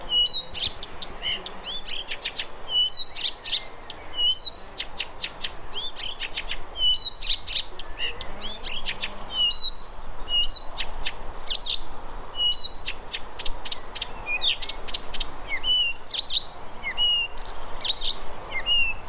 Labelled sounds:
Blyth's Reed Warbler (Acrocephalus dumetorum)
- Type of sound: song
- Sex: male
- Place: Upplands Väsby, Upplands Väsby Municipality, Stockholms län, Sweden
- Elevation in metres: 10
- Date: 2020-05-31 13:00